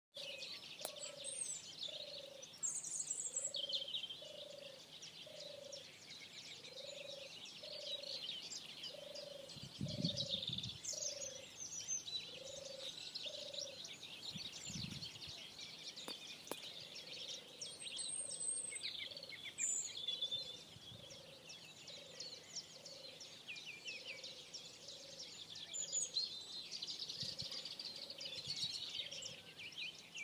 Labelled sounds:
European Turtle Dove (Streptopelia turtur)
- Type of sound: song
- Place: Rochford District (near Great Wakering), Essex, England, United Kingdom
- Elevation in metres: 0
- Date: 2016-05-18 05:00
- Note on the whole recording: Three purring turtle dove among a cacophony of bird song. Some background species are more evident than others with Cuckoo, Song Thrush, Chaffinch and Pheasant only contributing slightly and/or faintly